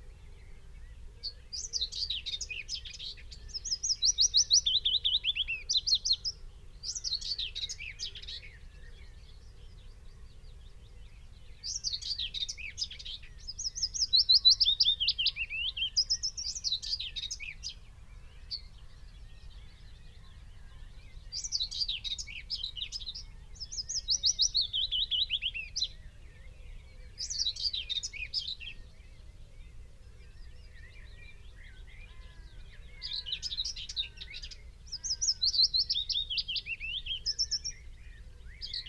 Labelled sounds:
Willow Warbler (Phylloscopus trochilus)
- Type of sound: song